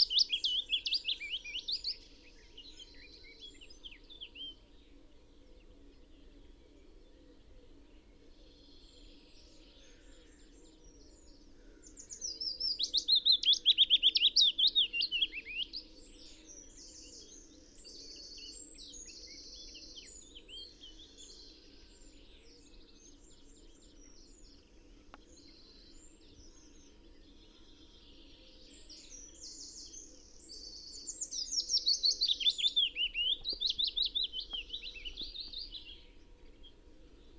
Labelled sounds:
Willow Warbler (Phylloscopus trochilus)
- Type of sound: song